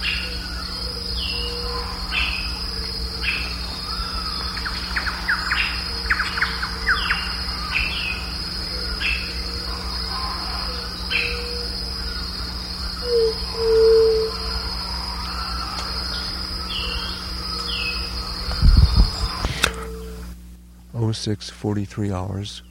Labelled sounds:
White-tipped Dove (Leptotila verreauxi)
- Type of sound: song